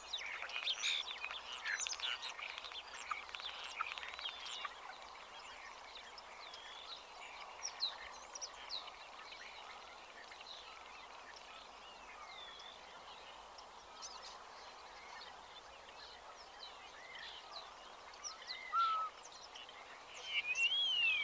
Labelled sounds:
Spotless Starling (Sturnus unicolor)
- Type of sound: song